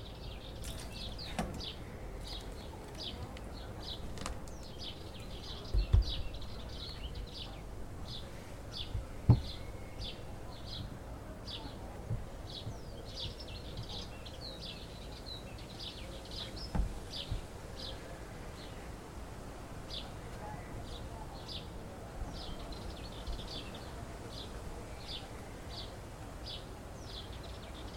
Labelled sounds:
Sardinian Warbler (Curruca melanocephala)
- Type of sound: song